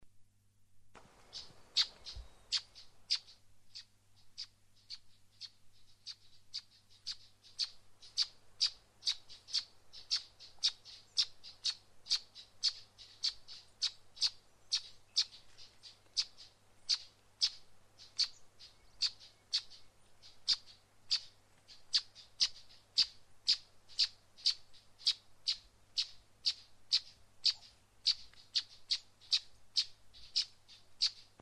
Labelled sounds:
Rufous Wren (Cinnycerthia unirufa)
- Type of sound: call
- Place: Podocarpus National Park, Ecuador
- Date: 2005-12-18 08:00